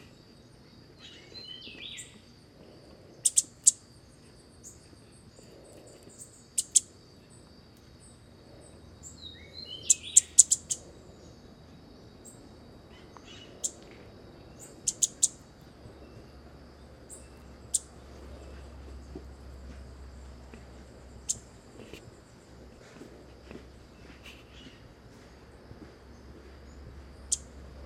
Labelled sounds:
Black-and-white Warbler (Mniotilta varia)
- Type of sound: call